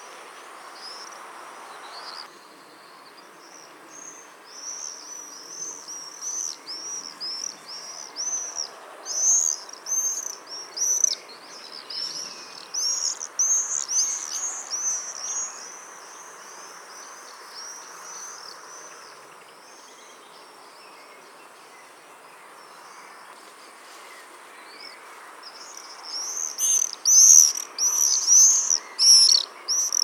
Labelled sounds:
Common Swift (Apus apus)